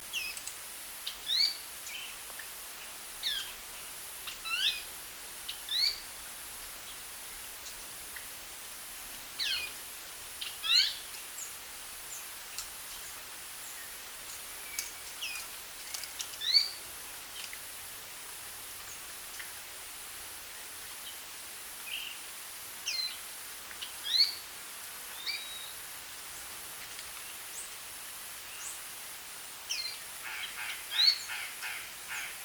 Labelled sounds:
White-lored Spinetail (Synallaxis albilora)
- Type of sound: song
- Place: Rosário Oeste, Mato Grosso, Brazil
- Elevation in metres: 200
- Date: 2013-08-02 11:02